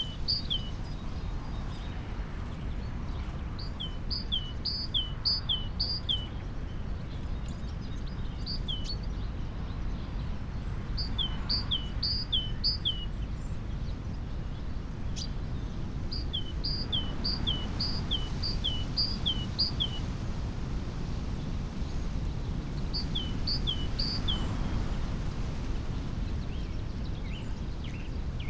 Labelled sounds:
Great Tit (Parus major)